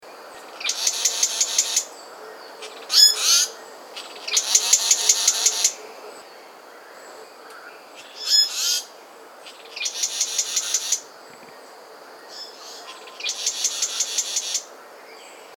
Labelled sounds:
Blue-mantled Crested Flycatcher (Trochocercus cyanomelas)
- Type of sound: song
- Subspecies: bivittatus
- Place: Amani Forest Reserve, Road to Amani from Muheza, Tanga Region, Tanzania
- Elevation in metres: 420
- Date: 2017-10-18 08:25